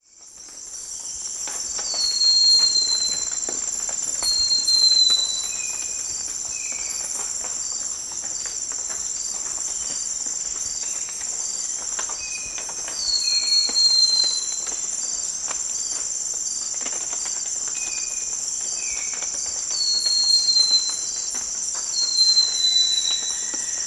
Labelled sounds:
Southern Nightingale-Wren (Microcerculus marginatus)
- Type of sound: song
- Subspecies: luscinia
- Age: adult
- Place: Esquinas Rainforest Lodge, La Gamba, Puntarenas, Costa Rica
- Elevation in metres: 90
- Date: 2023-07-04 05:58